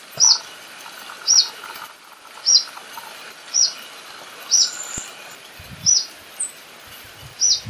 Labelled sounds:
Grey Elaenia (Myiopagis caniceps)
- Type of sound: call
- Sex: male
- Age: adult
- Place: Nerópolis, Goiás-Fundação Paulo de Tarso, Brazil
- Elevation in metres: 850
- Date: 2021-09-16 10:39